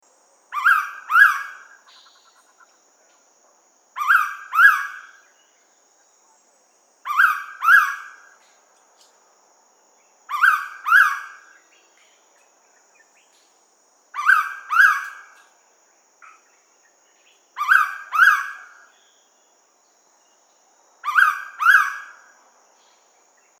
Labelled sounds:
Mangrove Pitta (Pitta megarhyncha)
- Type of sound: song
- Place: Krabi, mangrove boardwalk, Thailand
- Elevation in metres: 0
- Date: 2012-03-17